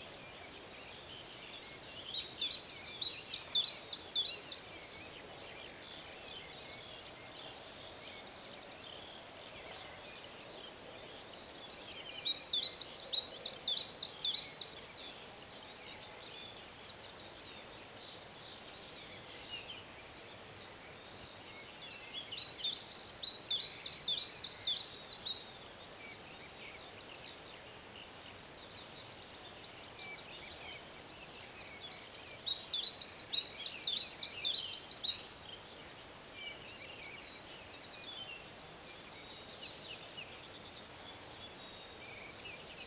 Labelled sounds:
Common Chiffchaff (Phylloscopus collybita)
- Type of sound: song